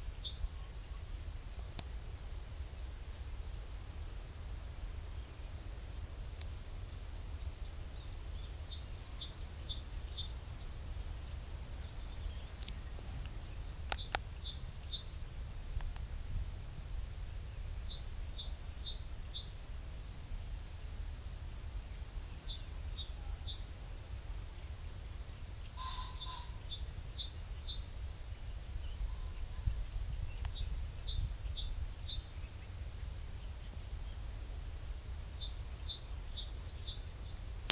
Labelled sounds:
Forest Wagtail (Dendronanthus indicus)
- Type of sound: song